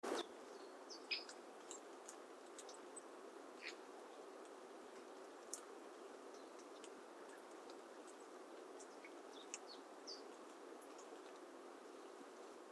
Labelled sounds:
Great Spotted Woodpecker (Dendrocopos major)
- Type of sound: alarm call
- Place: Augsburg, Siebentischwald, east of past Behringer Hof, Germany
- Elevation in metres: 500
- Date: 2017-07-23 07:30